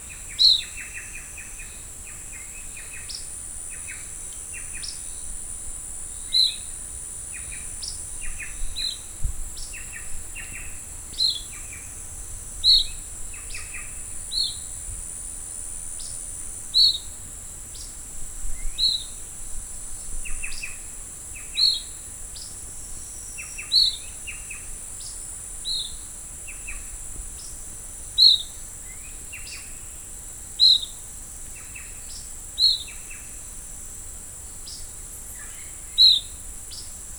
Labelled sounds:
Tropical Pewee (Contopus cinereus)
- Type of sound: song